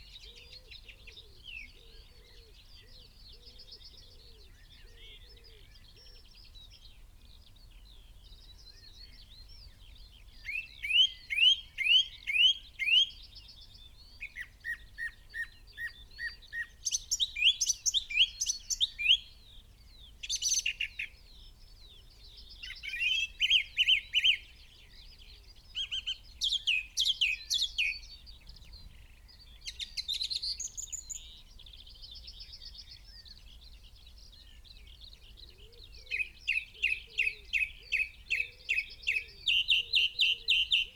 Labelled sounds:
Song Thrush (Turdus philomelos)
- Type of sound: song